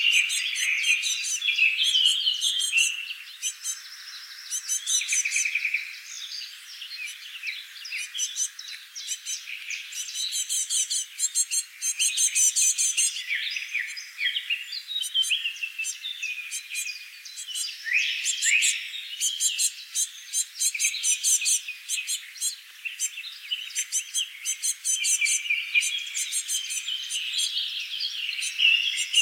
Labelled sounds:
Great Tit (Parus major)
- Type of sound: call